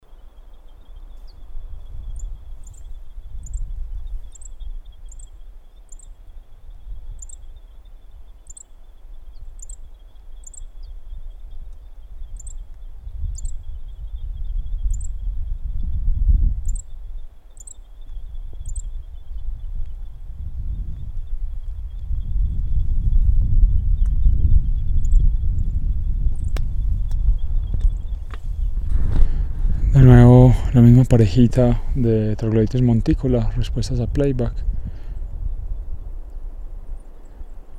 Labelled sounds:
Santa Marta Wren (Troglodytes monticola)
- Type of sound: call
- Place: Laguna #2, Complejo de Lagunas de Sevilla, Sierra Nevada de Santa Marta, Ciénaga, Magdalena, Colombia
- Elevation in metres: 3600
- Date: 2015-12-11 15:00
- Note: A couple responding to playback in patches of elfin forest with Libanothamnus sp., several other Asteracea, and grasses. December 2015 expedition to the highlands of the Sierra Nevada de Santa Marta to look for Blue-bearded Helmetcrest (Oxypogon cyanolaemus) My expedition photos clicking HERE Sebastian's expedition photos clicking HERE